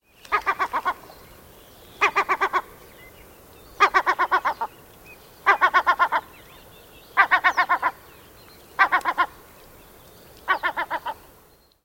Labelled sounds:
European Herring Gull (Larus argentatus)
- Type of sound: alarm call
- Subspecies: argentatus
- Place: Kuusamo, Koillismaa, Northern Ostrobothnia, Finland
- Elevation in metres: 260
- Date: 2008-06-04 07:00